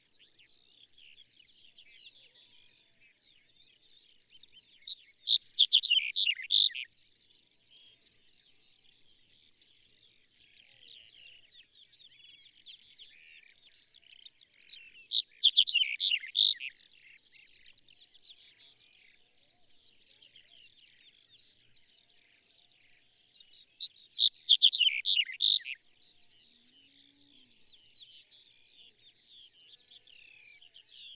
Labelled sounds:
Black-headed Bunting (Emberiza melanocephala)
- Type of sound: song